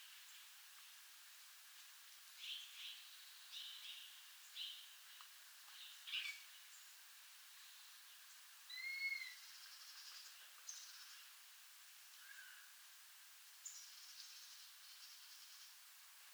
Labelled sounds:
Dusky-capped Flycatcher (Myiarchus tuberculifer)
- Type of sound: call